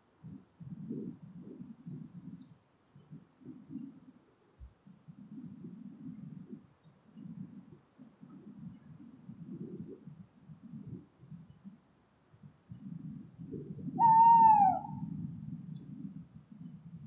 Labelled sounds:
Tawny Owl (Strix aluco)